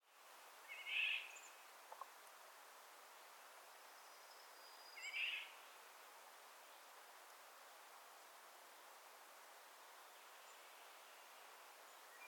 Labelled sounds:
Eurasian Golden Oriole (Oriolus oriolus)
- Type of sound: call, song
- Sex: female, male
- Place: Noteć Forest, Greater Poland Voivodeship, Poland
- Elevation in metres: 70
- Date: 2022-06-15 17:25